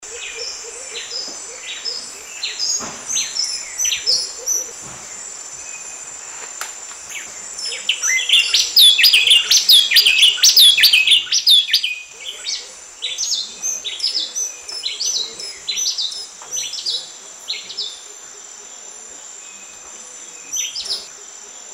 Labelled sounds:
Riverside Wren (Cantorchilus semibadius)
- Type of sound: call, song
- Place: Bosque del Rio Tigre Lodge, Osa Peninsula, Costa Rica
- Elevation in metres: 100
- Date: 2012-07-02
- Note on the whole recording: a pair counter singing after some contact calls in thick brush next to the lodge